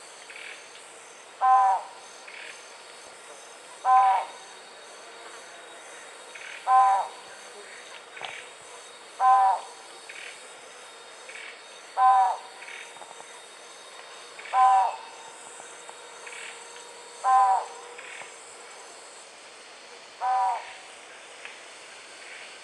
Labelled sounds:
Broad-billed Motmot (Electron platyrhynchum)